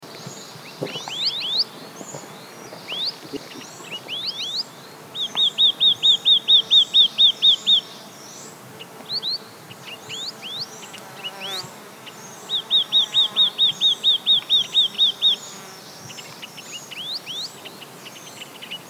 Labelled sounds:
Long-tailed Minivet (Pericrocotus ethologus)
- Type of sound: call
- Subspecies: laetus
- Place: Longcanggou, Yingjing, Sichuan, China
- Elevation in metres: 1500
- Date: 2013-05-26 17:41
- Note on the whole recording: Calling throughout the track, but not all the vocalisations here. The first few series of notes, during the first 5 seconds, are the minivet, and similar notes are made right through the track